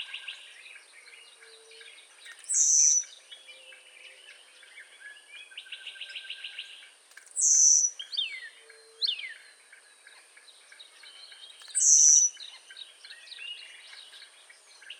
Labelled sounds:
Blue-black Grassquit (Volatinia jacarina)
- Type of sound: song